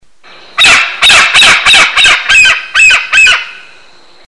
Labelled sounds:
Tucuman Amazon (Amazona tucumana)
- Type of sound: call
- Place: Tariquia, Los Pinos, Tarija, Bolivia
- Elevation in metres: 1700
- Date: 2005-01-18 7:50